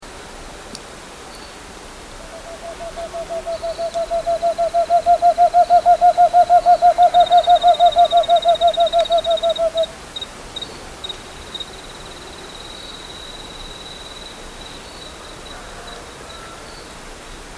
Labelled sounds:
Cloud-forest Screech Owl (Megascops marshalli)
- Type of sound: song
- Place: Florida, Departamento de Santa Cruz, Bolivia
- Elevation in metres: 1900
- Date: 2018-02-24 05:20